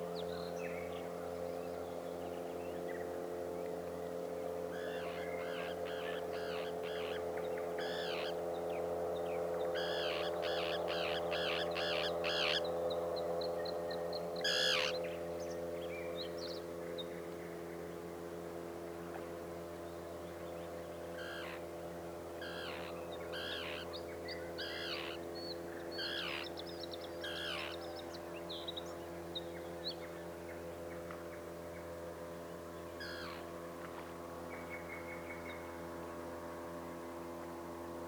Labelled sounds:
Common Tern (Sterna hirundo)
- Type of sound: call